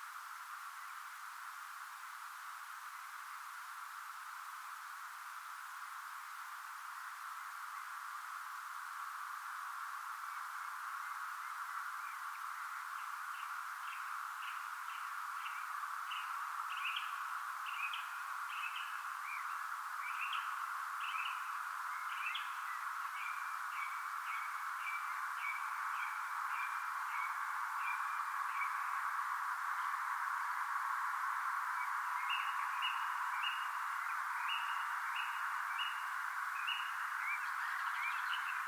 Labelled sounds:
Song Thrush (Turdus philomelos)
- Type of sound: song